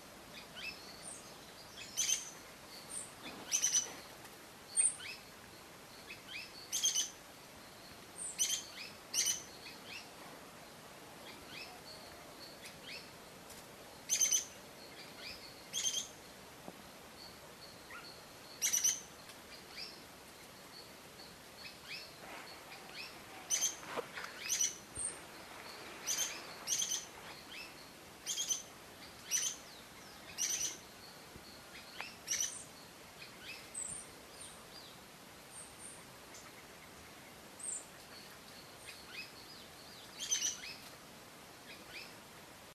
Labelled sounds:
Line-cheeked Spinetail (Cranioleuca antisiensis)
- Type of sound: alarm call